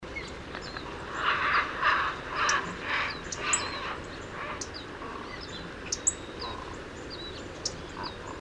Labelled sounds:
Great Egret (Ardea alba)
- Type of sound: call
- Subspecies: egretta
- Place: Presa Chiculi, Rio Yaqui, Sonora, Mexico
- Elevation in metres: 40
- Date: 2014-12-12 07:10